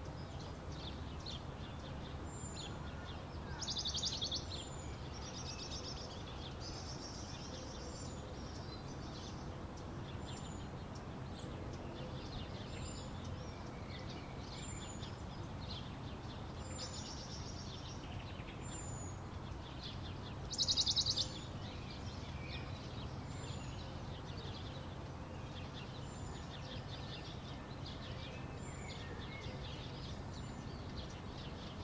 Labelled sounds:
Western Bonelli's Warbler (Phylloscopus bonelli)
- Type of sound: song